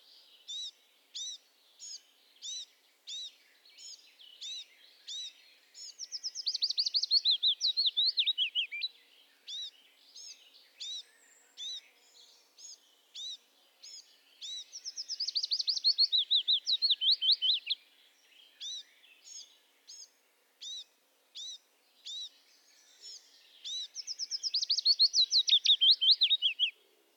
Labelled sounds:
Willow Warbler (Phylloscopus trochilus)
- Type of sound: song
- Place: Ärtsjöarna, Falun, Sweden
- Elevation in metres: 180
- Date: 2017-06-11 02:55
- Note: Song with chirps between the verses. One of many with that type of song here